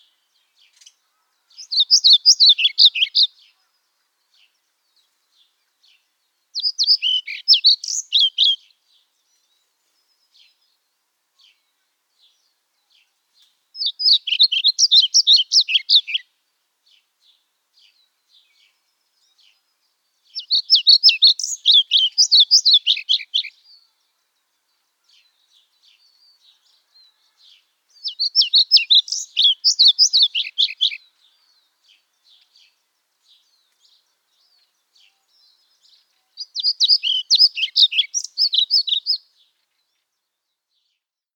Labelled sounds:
European Pied Flycatcher (Ficedula hypoleuca)
- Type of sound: song